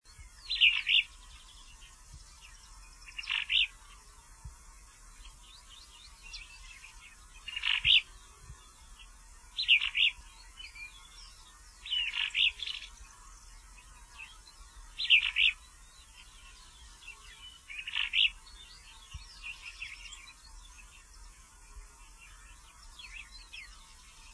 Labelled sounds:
Small-billed Elaenia (Elaenia parvirostris)
- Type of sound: song
- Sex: female, male
- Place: Las Lajas, Catamarca, Argentina
- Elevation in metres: 1200
- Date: 2005-11-20 09:00
- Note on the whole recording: Pair singing at the edge of a woody ravine